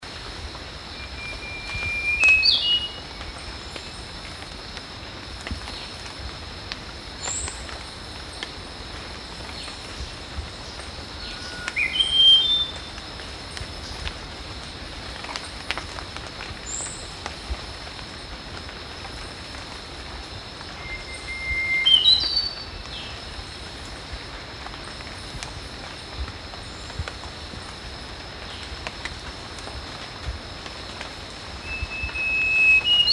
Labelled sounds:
Shade Bush Warbler (Horornis parens)
- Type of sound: song
- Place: Baranaigasi Ridge, Makira, Solomon Islands
- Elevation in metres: 900
- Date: 2006-12-01 05:45
- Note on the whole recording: Tape ref. A 513-526